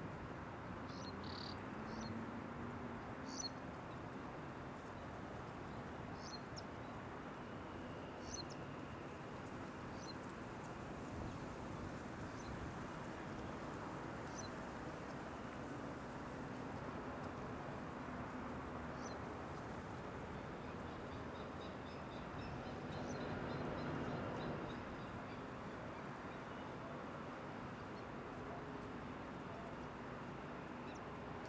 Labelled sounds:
Graceful Prinia (Prinia gracilis)
- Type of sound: song